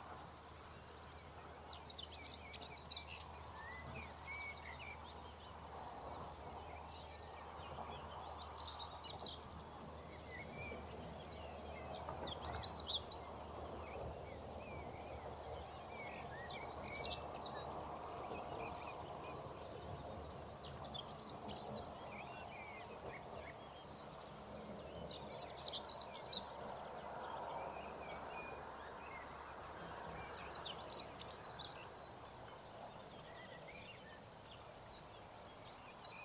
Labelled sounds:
European Stonechat (Saxicola rubicola)
- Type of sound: song